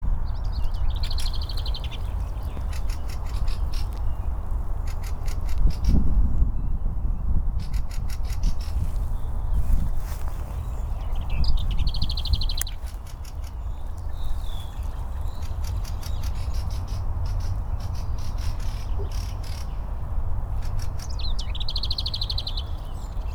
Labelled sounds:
Lesser Whitethroat (Curruca curruca)
- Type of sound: song
- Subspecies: curruca
- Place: Cheboksary, Gorod Cheboksary, Chuvashia, Russian Federation
- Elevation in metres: 190
- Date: 2018-05-11 08:00